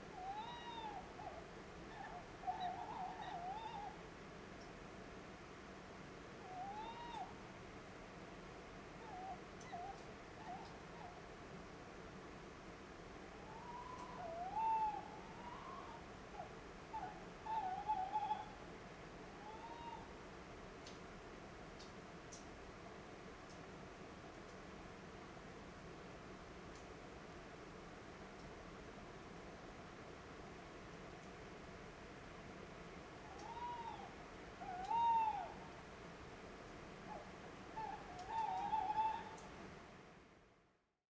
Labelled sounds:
Tawny Owl (Strix aluco)
- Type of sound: song